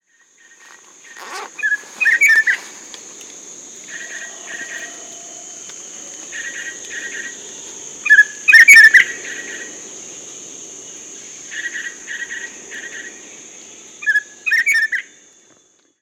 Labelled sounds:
Grey-chested Babbler (Kakamega poliothorax)
- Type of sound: song
- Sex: male
- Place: Kakamega Forest (near Kakamega), Shinyalu, Kakamega County, Kenya
- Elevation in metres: 1600
- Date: 2022-06-09 13:15